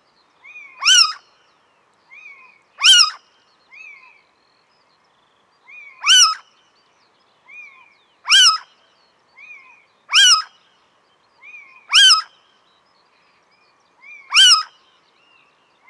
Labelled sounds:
Little Owl (Athene noctua)